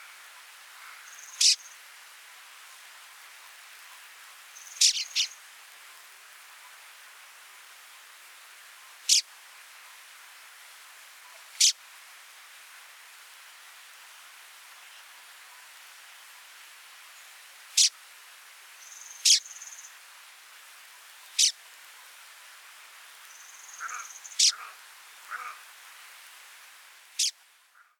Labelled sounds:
Himalayan Beautiful Rosefinch (Carpodacus pulcherrimus)
- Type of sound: call